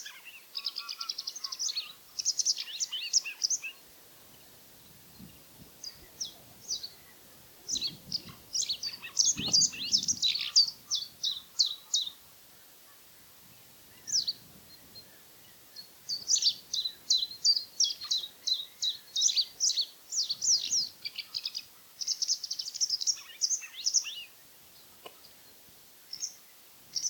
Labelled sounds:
White Wagtail (Motacilla alba)
- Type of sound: song